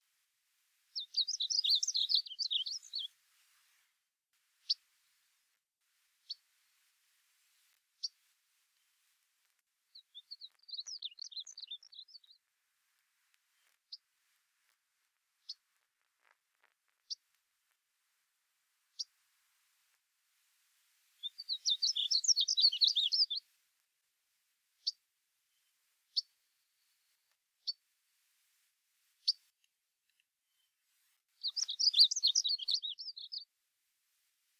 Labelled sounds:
Painted Bunting (Passerina ciris)
- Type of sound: call, song
- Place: Picture Canyon, Baca Co., Colorado, United States
- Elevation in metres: 1300
- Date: 2014-06-06 15:20